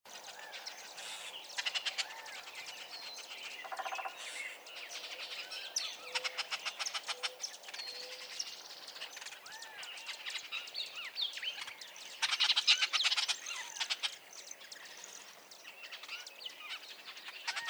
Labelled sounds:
Bullock's Oriole (Icterus bullockii)
- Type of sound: call, song
- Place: Portal, Arizona, United States
- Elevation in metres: 1400
- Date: 2011-05-10 05:42